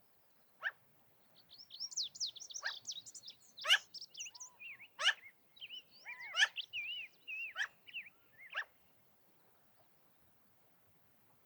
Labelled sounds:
Black-billed Magpie (Pica hudsonia)